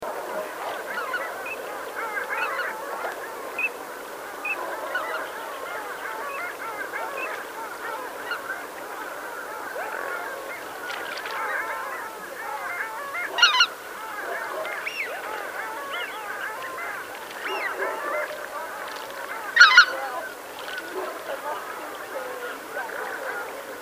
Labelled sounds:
Long-tailed Duck (Clangula hyemalis)
- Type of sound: song
- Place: Baltic Sea near Matsalu, Estonia
- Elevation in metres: 0
- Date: 2010-04-30 14:00